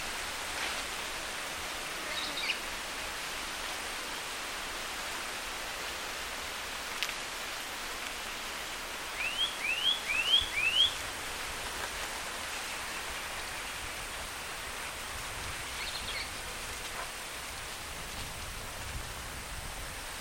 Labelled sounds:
Moluccan Cuckooshrike (Coracina atriceps)
- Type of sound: call